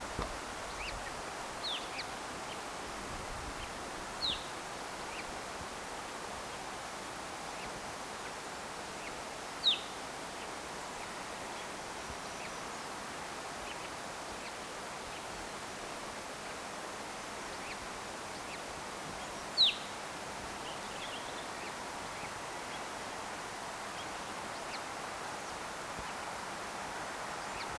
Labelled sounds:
Evening Grosbeak (Hesperiphona vespertina)
- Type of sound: call
- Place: Walton Ranger Station, Essex, Flathead County, Montana, United States
- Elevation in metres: 1100
- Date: 2017-05-13 12:57